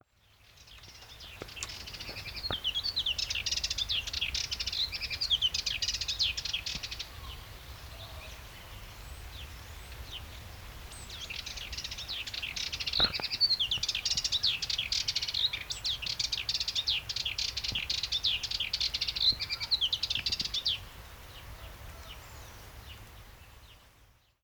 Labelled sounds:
Sardinian Warbler (Curruca melanocephala)
- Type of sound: song
- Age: adult
- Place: Baix Llobregat (near Sant Boi de Llobregat), Barcelona, Catalunya, Spain
- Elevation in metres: 40
- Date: 2020-04-18 11:00
- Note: Grabado en una riera. El ave cantava sobre unas cañas. Grabadora Olympus LS-P4